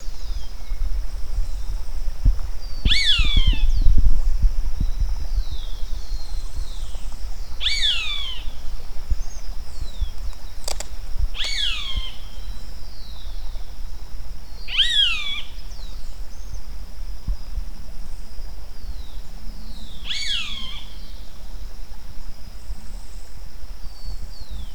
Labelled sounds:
Roadside Hawk (Rupornis magnirostris)
- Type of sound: song
- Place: Reserva Los Yátaros, Gachantivá, Boyacá, Colombia
- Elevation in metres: 2400
- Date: 2018-11-23 08:30